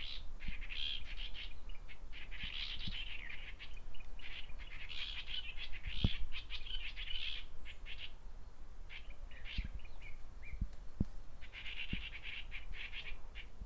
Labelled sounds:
Cape Batis (Batis capensis)